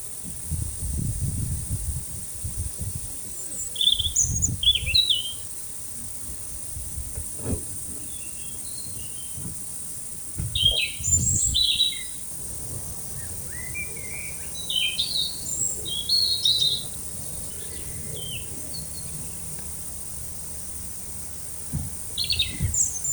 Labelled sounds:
European Robin (Erithacus rubecula)
- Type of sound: call